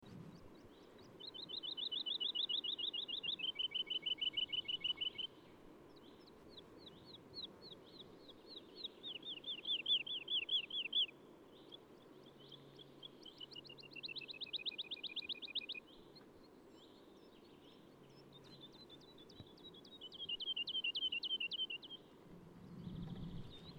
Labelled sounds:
Woodlark (Lullula arborea)
- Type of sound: song
- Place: Örskär, Östhammar Municipality, Uppsala län, Sweden
- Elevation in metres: 0
- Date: 2022-05-26 12:00